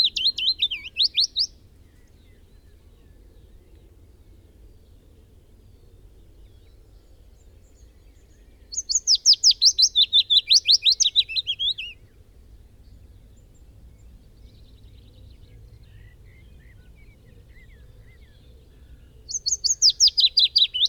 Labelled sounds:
Willow Warbler (Phylloscopus trochilus)
- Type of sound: song